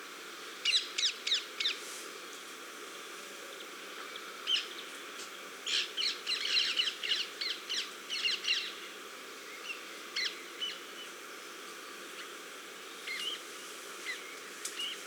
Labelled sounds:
Rose-ringed Parakeet (Psittacula krameri)
- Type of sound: flight call
- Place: Montpellier, Hérault, Languedoc-Roussillon, France
- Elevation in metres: 50
- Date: 2020-04-05 09:21